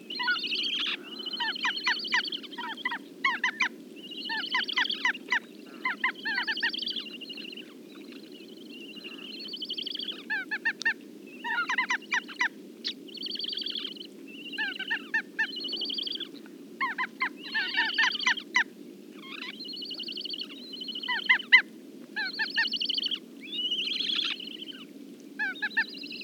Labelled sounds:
Crab-plover (Dromas ardeola)
- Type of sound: call